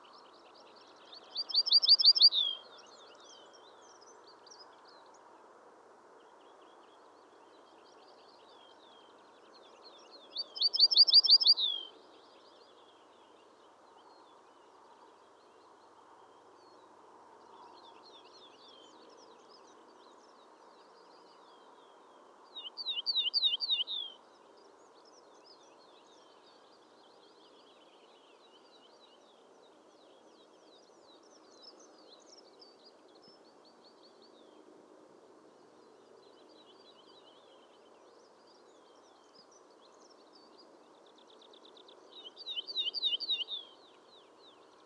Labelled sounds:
Ortolan Bunting (Emberiza hortulana)
- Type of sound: song
- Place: Flurkmark, Västerbottens län, Sweden
- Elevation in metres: 80
- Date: 2018-05-11 06:00